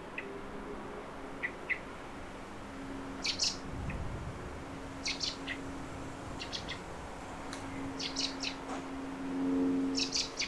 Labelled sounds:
Common Blackbird (Turdus merula)